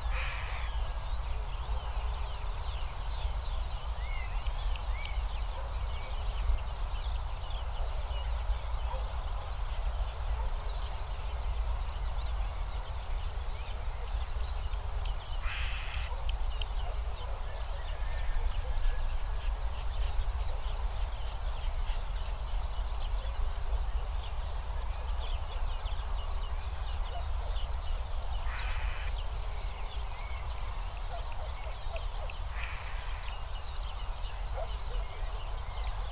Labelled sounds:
Great Tit (Parus major)
- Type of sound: song